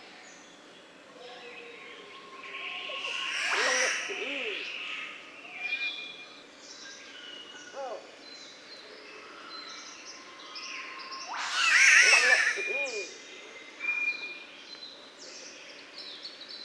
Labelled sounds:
Wompoo Fruit Dove (Ptilinopus magnificus)
- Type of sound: Song